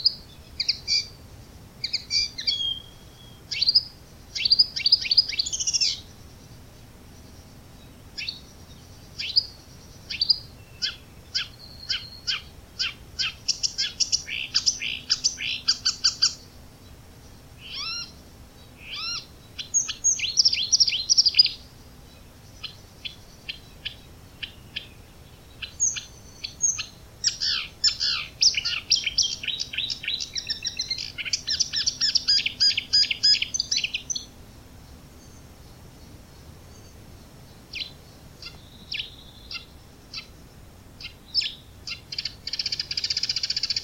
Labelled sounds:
Marsh Warbler (Acrocephalus palustris)
- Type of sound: song